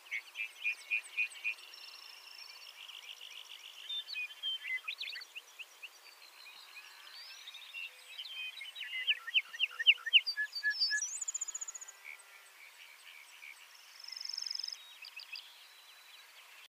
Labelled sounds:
Lark Bunting (Calamospiza melanocorys)
- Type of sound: flight song